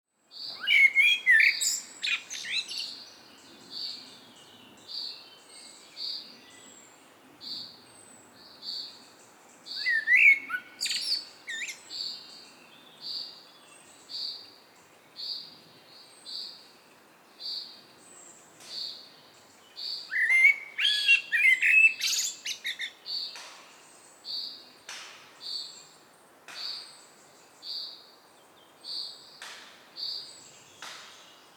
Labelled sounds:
Common Blackbird (Turdus merula)
- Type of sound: song
- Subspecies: aterrimus
- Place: Naharkhoran trail, Gorgan, Golestan Province, Iran
- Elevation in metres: 650
- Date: 2022-04-27 12:05